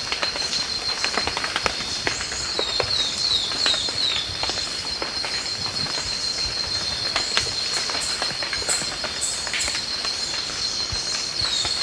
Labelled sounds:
Plain-winged Antwren (Myrmotherula behni)